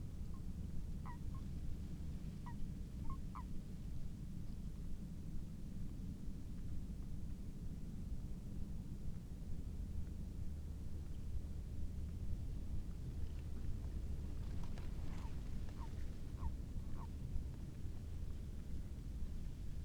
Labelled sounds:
Common Toad (Bufo bufo)
- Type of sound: advertisement call